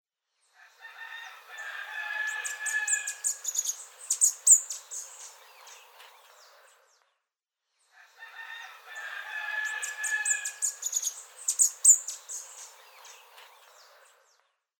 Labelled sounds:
Scrub Tanager (Stilpnia vitriolina)
- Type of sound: call, song, calls in flight
- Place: Pichincha: Guayllabamba, Ecuador
- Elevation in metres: 2170